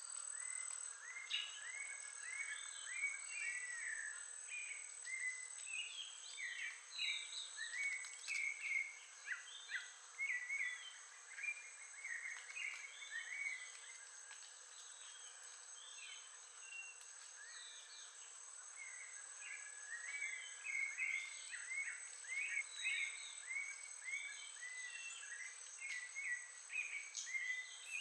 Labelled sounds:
Hauxwell's Thrush (Turdus hauxwelli)